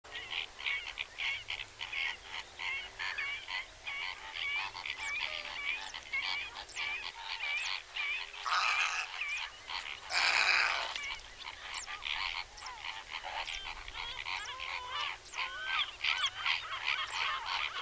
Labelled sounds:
Greater Flamingo (Phoenicopterus roseus)
- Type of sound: call
- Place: salinas de bonanza, sanlúcar de barrameda, cádiz, andalucía, Spain
- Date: 2016-08-07